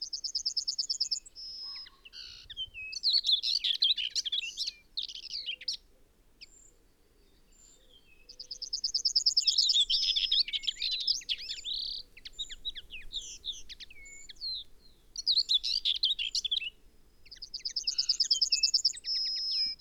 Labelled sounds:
Common Whitethroat (Curruca communis)
- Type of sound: song